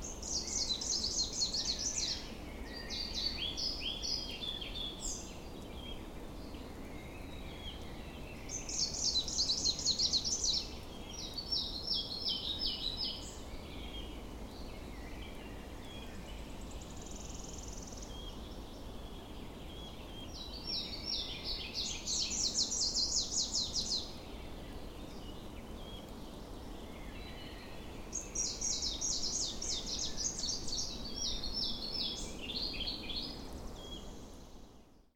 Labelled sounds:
Greenish Warbler (Phylloscopus trochiloides)
- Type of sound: song